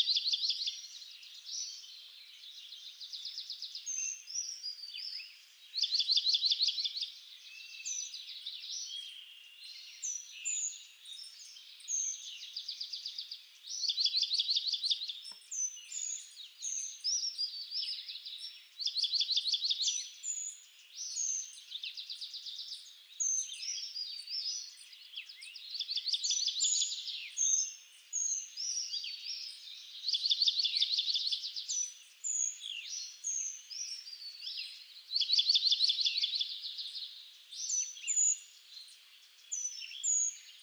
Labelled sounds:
Brown Creeper (Certhia americana)
- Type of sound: song